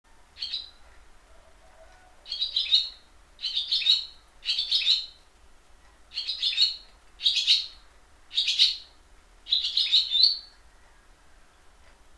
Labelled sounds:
Barn Swallow (Hirundo rustica)
- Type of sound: flight call, song, wingsong
- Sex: male
- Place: chiclana, cádiz, andalucía, Spain
- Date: 2017-03-31
- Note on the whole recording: Éste es el macho residente de casa de mi amiga, que está nidificando junto a su hembra por segundo año consecutivo en la lámpara de su salón. Mientras ella incuba él se levanta muy temprano, antes de amanecer, y comienza a cantar marcando su territorio un rato. Luego se marcha